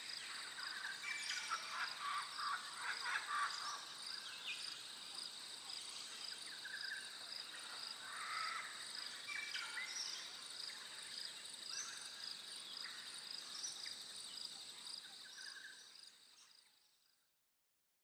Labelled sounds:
Laughing Kookaburra (Dacelo novaeguineae)